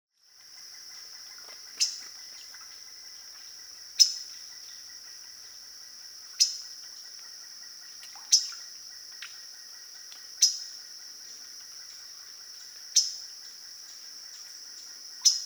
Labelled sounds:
Northern Waterthrush (Parkesia noveboracensis)
- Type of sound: call
- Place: Bear Lake trail, Everglades National Park, Florida, United States
- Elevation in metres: 0
- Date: 2014-02-07 09:03
- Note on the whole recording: along margrove-lined canal